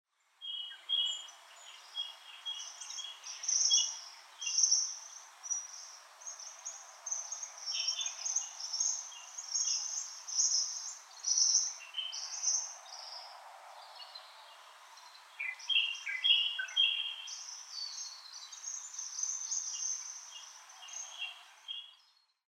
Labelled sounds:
Swinhoe's Minivet (Pericrocotus cantonensis)
- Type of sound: call
- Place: Tianma Mountain, Shanghai, China
- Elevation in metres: 0
- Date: 2020-06-26 14:00